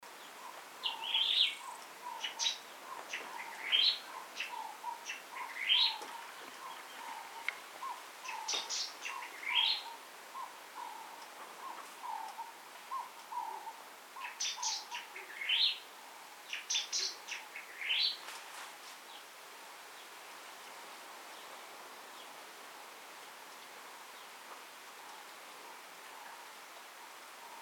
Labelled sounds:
Levaillant's Cisticola (Cisticola tinniens)
- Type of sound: song
- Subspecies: elegans
- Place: West Coast National Park, Western Cape, South Africa
- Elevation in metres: 3
- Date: 2019-10-20 15:31